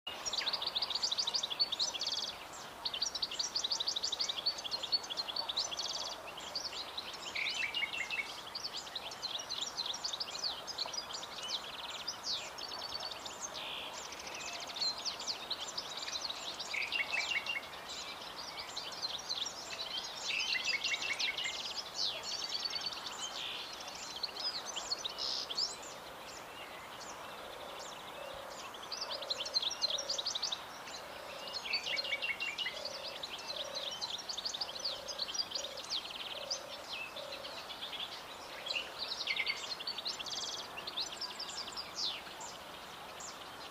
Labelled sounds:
European Goldfinch (Carduelis carduelis)
- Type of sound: song
- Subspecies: parva
- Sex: male
- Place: charca de diego puertas, los palacios, sevilla, andalucía, Spain
- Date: 2015-05-20
- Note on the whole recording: Los jilgueros de la subespecie parva son más pequeños y menos vistosos que otras razas europeas pero su canto es más melodioso. Esta charca fue causada por unas estracciones de grava que pusieron al descubierto una surgencia de agua. El lugar, posteriormente, fue colonizado por un gran tarajal y se formó una colonia de ardéidos, sobre todo Bubulcu Ibis, Nicticorax Nicticorax y Egretta Garzetta. Antaño la charca estaba rodeada de olivares y viñedos donde habitaba una gran población de Cercotrichas Galactotes, pero hoy día esos cultivos han sido sustituídos por algodón sobre todo. Además han aparecido casas y chalés en la zona dando como resultado una degradación del entorno